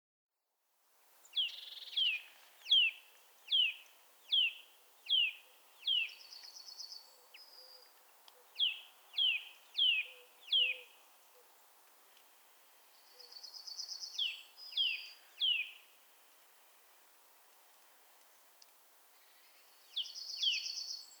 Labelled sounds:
Eurasian Nuthatch (Sitta europaea)
- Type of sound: call
- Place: Stange, Hedmark, Norway
- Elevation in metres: 150
- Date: 2017-04-14 15:00